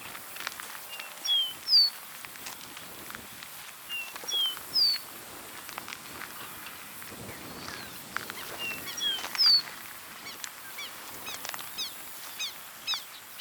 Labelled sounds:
Dark-throated Seedeater (Sporophila ruficollis)
- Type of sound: song